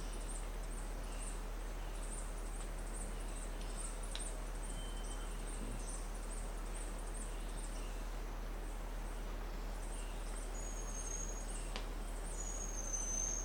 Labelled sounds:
Andean Laniisoma (Laniisoma buckleyi)